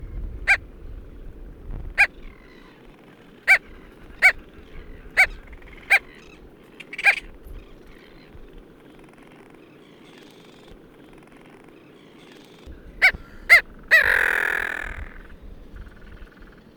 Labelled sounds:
Bridled Tern (Onychoprion anaethetus)
- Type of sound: call
- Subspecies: anaethetus
- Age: adult
- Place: Lady Eliott Island Airstrip (near Bogie), Gladstone Regional, Queensland, Australia
- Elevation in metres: 0
- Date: 2019-11-25 10:56
- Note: record near the nest around our cabin